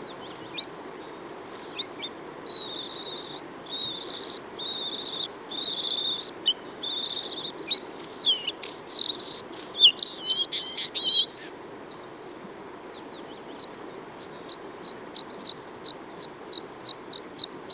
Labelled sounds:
Bluethroat (Luscinia svecica)
- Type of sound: song